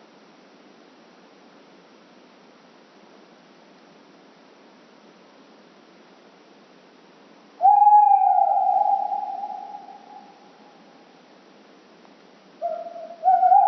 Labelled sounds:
Tawny Owl (Strix aluco)
- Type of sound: song